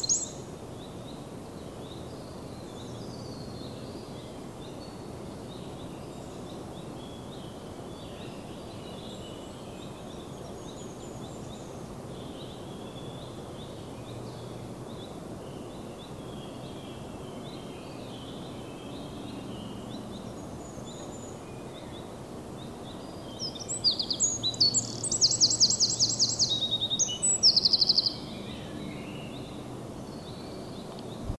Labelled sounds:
Eurasian Wren (Troglodytes troglodytes)
- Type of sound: song